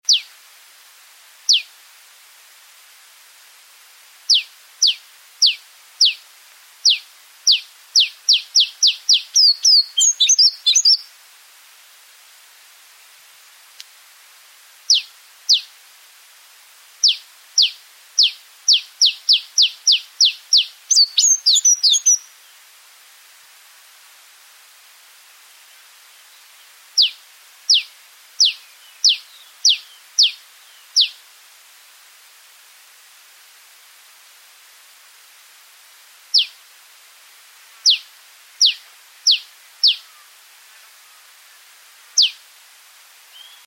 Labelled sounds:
Malachite Sunbird (Nectarinia famosa)
- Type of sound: call
- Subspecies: famosa
- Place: Mt Sheba, South Africa
- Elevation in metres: 1700
- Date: 2009-12-30 13:01